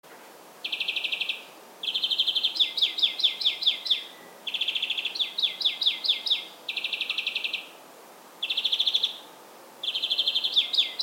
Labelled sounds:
European Greenfinch (Chloris chloris)
- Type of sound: song
- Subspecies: aurantiiventris
- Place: Córdoba, Córdoba, Andalucía, Spain
- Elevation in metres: 130
- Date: 2018-05-04